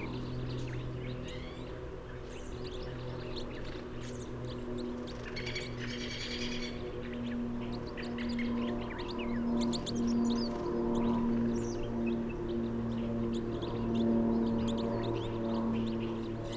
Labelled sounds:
Red Crossbill (Loxia curvirostra)
- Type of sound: call